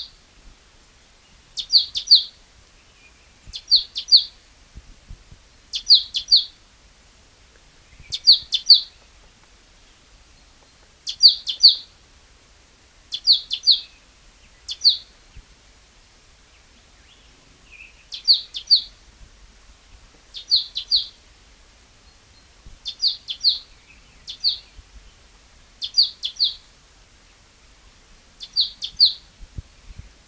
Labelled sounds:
Great Tit (Parus major)
- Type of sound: subsong